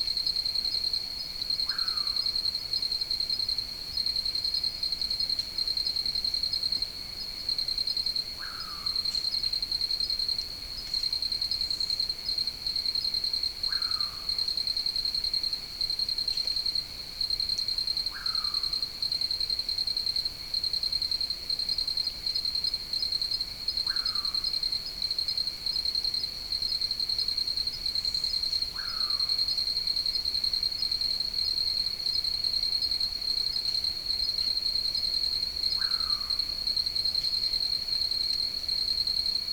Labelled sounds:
Ocellated Poorwill (Nyctiphrynus ocellatus)
- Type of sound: song